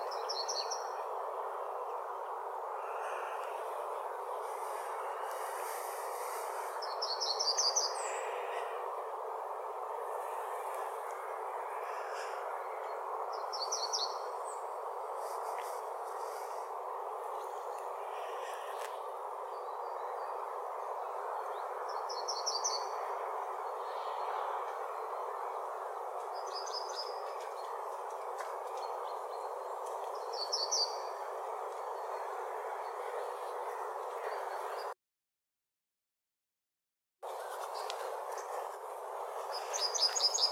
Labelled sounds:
Yellowhammer (Emberiza citrinella)